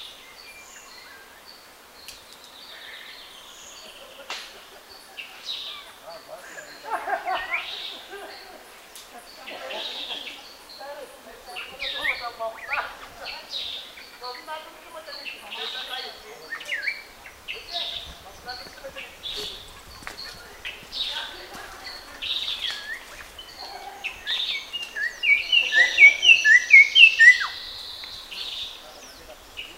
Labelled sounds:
Lesser Vasa Parrot (Coracopsis nigra)
- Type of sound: song